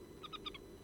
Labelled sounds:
Common Moorhen (Gallinula chloropus)
- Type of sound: nocturnal flight call
- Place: Gap, Hautes-Alpes, Provence-Alpes-Côte d'Azur, France
- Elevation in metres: 750
- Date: 2020-04-21 01:30